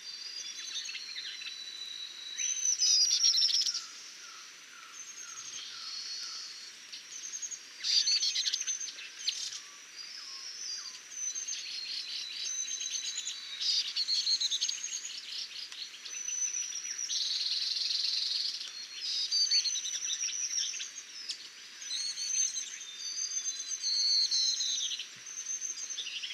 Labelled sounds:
Grey-throated Babbler (Stachyris nigriceps)
- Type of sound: call, song
- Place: Base of Old road to Fraser's Hill. The Gap, Pahang, Malaysia
- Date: 2014-05-27 07:30